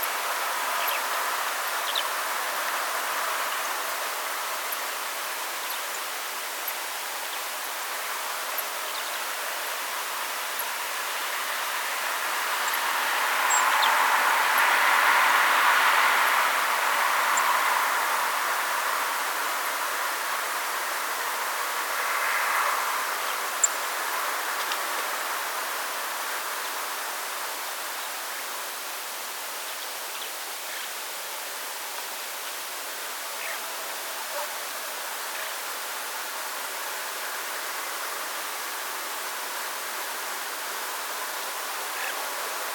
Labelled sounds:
Eurasian Skylark (Alauda arvensis)
- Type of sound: nocturnal flight call